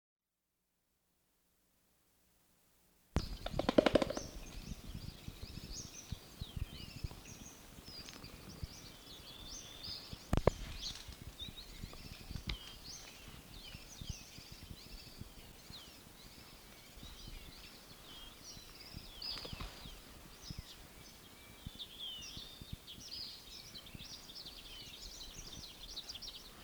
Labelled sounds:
Rwenzori Double-collared Sunbird (Cinnyris stuhlmanni)
- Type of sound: call, song
- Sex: male
- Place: Musanze, Northern Province, Rwanda
- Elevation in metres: 3200